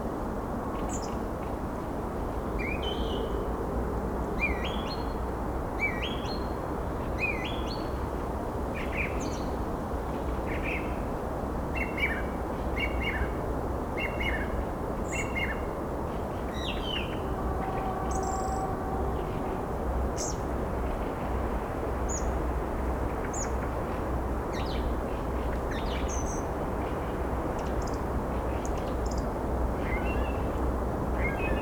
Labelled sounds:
Song Thrush (Turdus philomelos)
- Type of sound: song